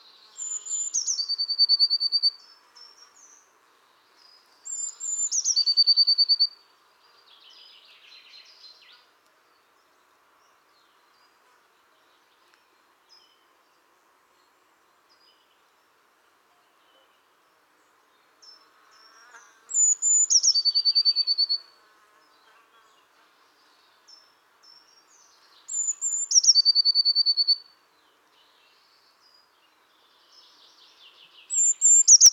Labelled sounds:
Eurasian Blue Tit (Cyanistes caeruleus)
- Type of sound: song